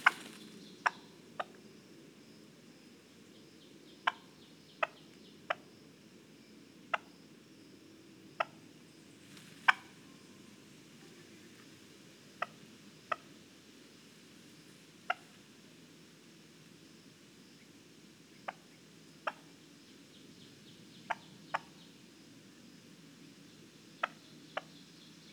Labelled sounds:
Wild Turkey (Meleagris gallopavo)
- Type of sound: call